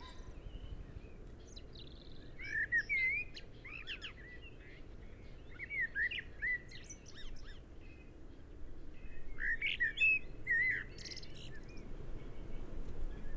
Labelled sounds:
Common Blackbird (Turdus merula)
- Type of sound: song